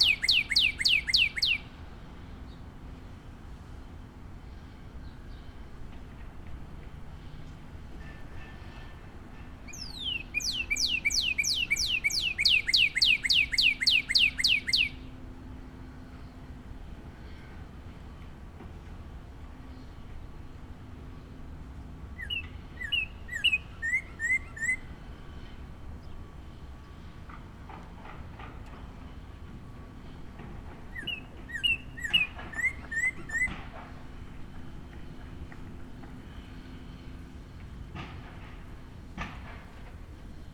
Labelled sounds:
Northern Cardinal (Cardinalis cardinalis)
- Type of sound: song